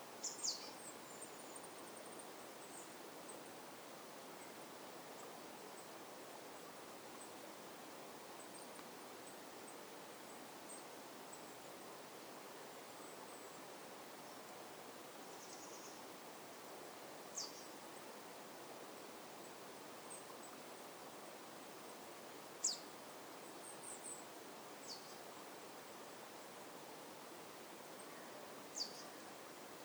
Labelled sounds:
Marsh Tit (Poecile palustris)
- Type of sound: call